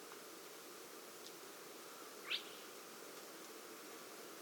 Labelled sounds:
Spotted Crake (Porzana porzana)
- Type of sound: nocturnal flight call
- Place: Arrondissement du Mans (near Le Mans), Sarthe, Pays de la Loire, France
- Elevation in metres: 100
- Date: 2024-04-05 01:54